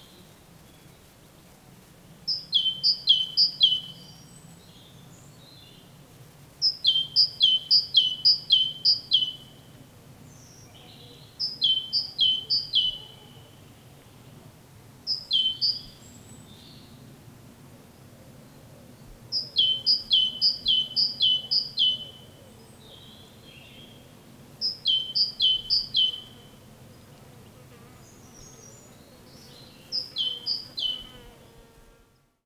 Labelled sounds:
Great Tit (Parus major)
- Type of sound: song